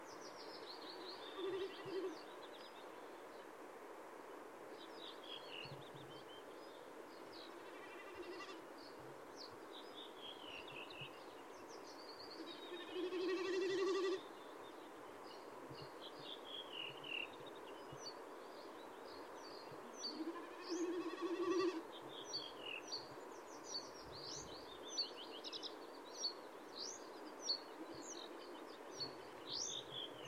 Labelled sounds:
Common Snipe (Gallinago gallinago)
- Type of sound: song
- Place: Lusperbryggan, Porjus, Lappland, Sweden
- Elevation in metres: 380
- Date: 2015-06-16 04:00